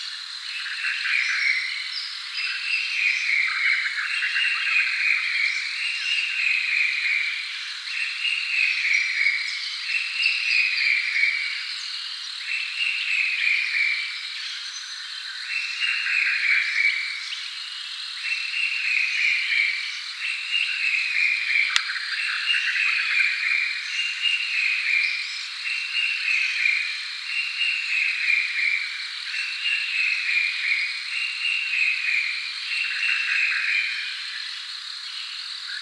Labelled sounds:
Barred Long-tailed Cuckoo (Cercococcyx montanus)
- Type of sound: song
- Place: Vikongwa camp and general area, Ndundulu, Udzungwa Mts, Tanzania
- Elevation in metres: 1385
- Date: 2018-11-02 08:00